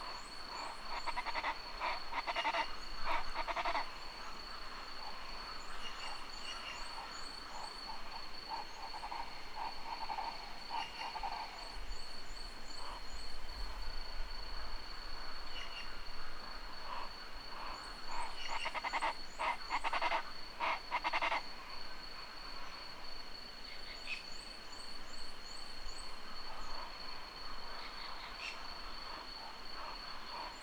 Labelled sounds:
Colombian Chachalaca (Ortalis columbiana)
- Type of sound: song
- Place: RNA Arrierito Antioqueño, Anorí, Antioquia, Colombia
- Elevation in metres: 1650
- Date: 2011-01-29 08:20